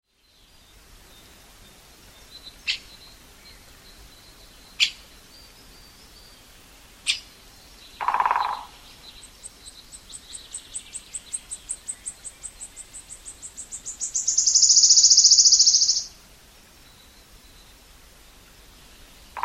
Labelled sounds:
Great Spotted Woodpecker (Dendrocopos major)
- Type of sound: call, drumming
- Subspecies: pinetorum
- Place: Borovata gora, Strelcha, Pazardzhik Province, Bulgaria
- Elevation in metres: 480
- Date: 2015-05-05 15:00